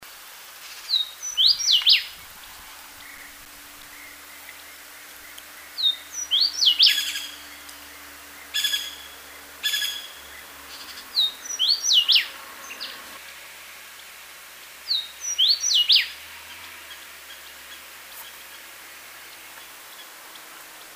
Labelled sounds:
Happy Wren (Pheugopedius felix)
- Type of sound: song
- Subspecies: felix
- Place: Zipolite, Oaxaca, Mexico
- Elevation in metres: 40
- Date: 2015-03-25 16:23
- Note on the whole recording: Same bird as XC274795